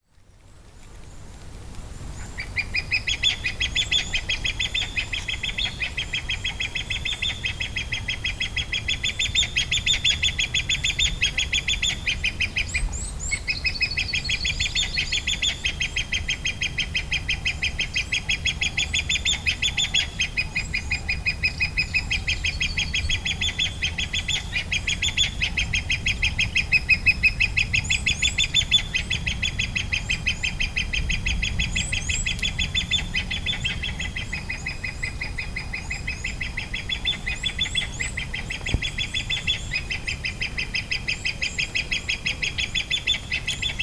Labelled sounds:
Crowned Hornbill (Lophoceros alboterminatus)
- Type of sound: song
- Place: Chaminuka Lodge, Central Province, Zambia
- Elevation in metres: 1100
- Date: 2013-03-09 15:00